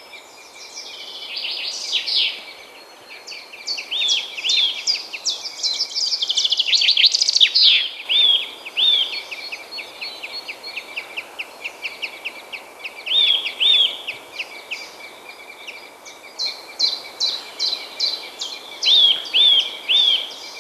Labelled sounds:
Eurasian Nuthatch (Sitta europaea)
- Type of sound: song